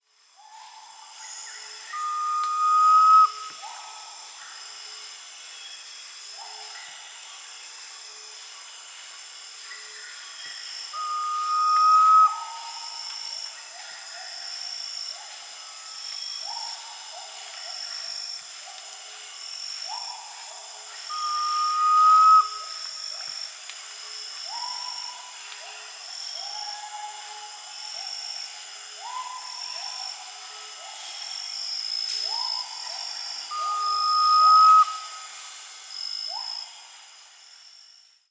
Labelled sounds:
Garnet Pitta (Erythropitta granatina)
- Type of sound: song
- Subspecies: coccinea
- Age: adult
- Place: Mersing (near Jementah), Johor, Malaysia
- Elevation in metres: 50
- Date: 2018-03-11 10:00